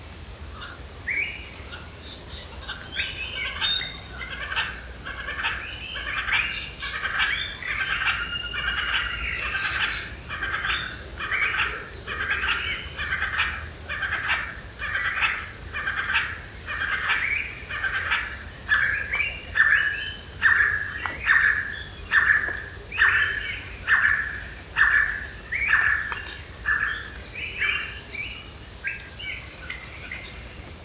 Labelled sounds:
Red Spurfowl (Galloperdix spadicea)
- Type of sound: call
- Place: Nilambur, Malappuram, Kerala, India
- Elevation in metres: 30
- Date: 2016-01-09 06:35